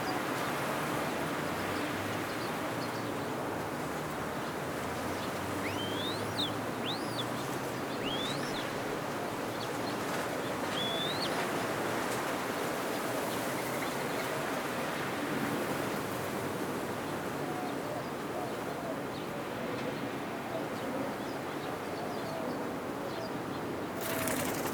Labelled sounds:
White-winged Dove (Zenaida asiatica)